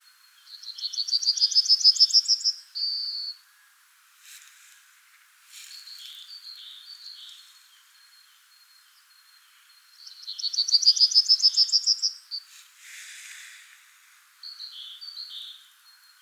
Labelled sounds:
Yellowhammer (Emberiza citrinella)
- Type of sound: song
- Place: Schönerlinde, Germany
- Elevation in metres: 100
- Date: 2011-03-01 08:00